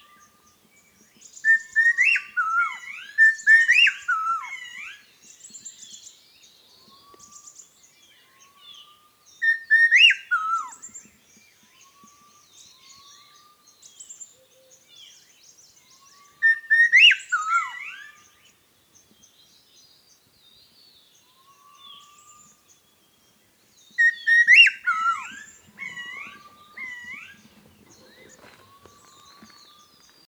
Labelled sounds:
Spotted Laughingthrush (Ianthocincla ocellata)
- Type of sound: song